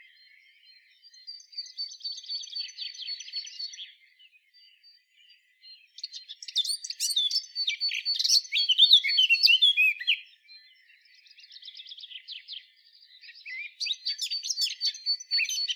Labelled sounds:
Eurasian Blackcap (Sylvia atricapilla)
- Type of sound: song